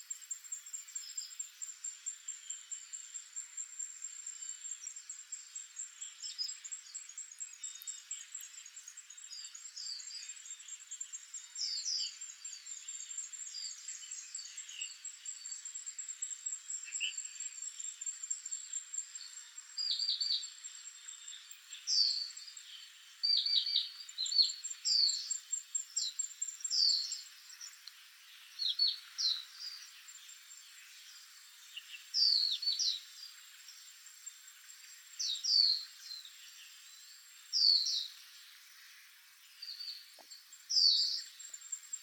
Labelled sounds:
Yellow-bellied Prinia (Prinia flaviventris)